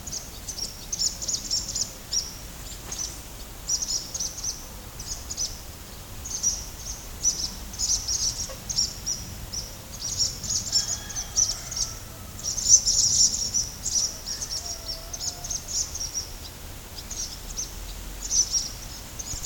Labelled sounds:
Barn Swallow (Hirundo rustica)
- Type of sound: alarm call
- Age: adult, juvenile
- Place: Bornem P. Colomalaan (near Bornem), Antwerpen, Vlaams Gewest, Belgium
- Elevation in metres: 0
- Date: 2022-08-06 13:26
- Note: Recorded using recforge II Pro on smartphone. This sound was made by a group while scaring off a kestrel who was flying past